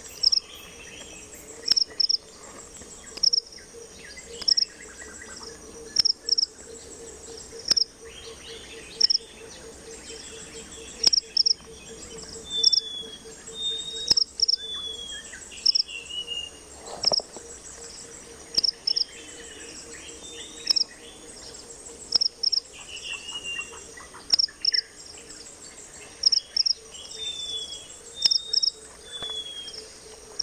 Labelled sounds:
Grey-headed Nigrita (Nigrita canicapillus)
- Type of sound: call